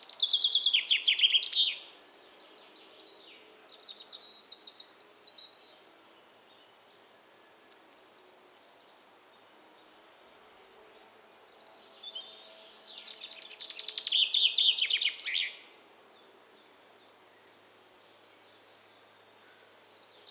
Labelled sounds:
Common Chaffinch (Fringilla coelebs)
- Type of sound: song